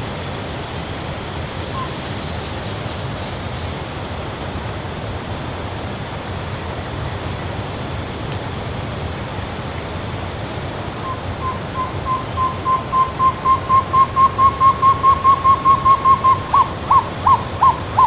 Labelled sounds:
Short-tailed Antthrush (Chamaeza campanisona)